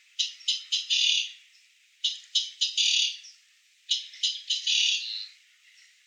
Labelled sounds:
Ridgway's Rail (Rallus obsoletus)
- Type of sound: song
- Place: Yuma East Wetlands, Yuma, Arizona, United States
- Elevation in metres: 40
- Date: 2020-04-06 10:00
- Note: "Ke-ke-ke-KERR!" vocalization